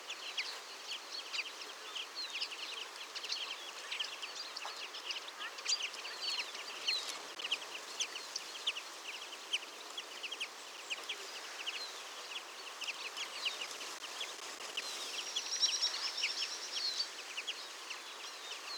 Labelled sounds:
Yellowhammer (Emberiza citrinella)
- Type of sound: flight call
- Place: Héliport CROSS Gris Nez (near Audinghen), Pas-de-Calais, Hauts-de-France, France
- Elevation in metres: 50
- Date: 2022-10-29 09:00